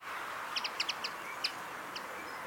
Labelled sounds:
Common Linnet (Linaria cannabina)
- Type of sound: call
- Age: adult
- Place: Głogów (near Ruszowice), głogowski, Województwo dolnośląskie, Poland
- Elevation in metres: 100
- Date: 2022-05-02 18:10
- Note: suburb